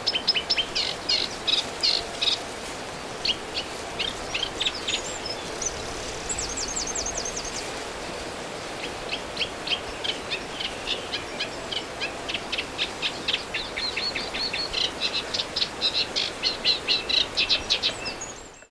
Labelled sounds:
Eurasian Reed Warbler (Acrocephalus scirpaceus)
- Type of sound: song